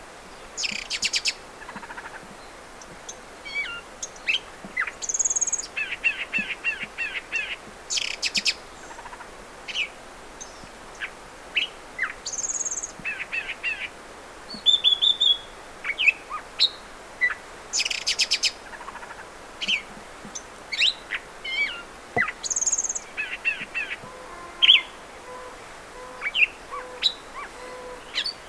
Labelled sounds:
Ocellated Thrasher (Toxostoma ocellatum)
- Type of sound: song